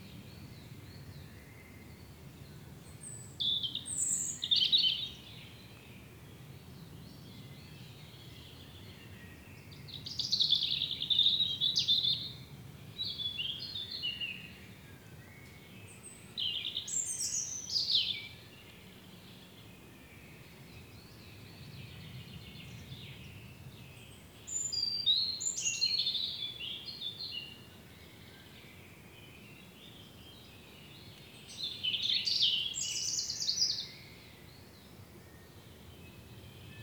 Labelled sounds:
European Robin (Erithacus rubecula)
- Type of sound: song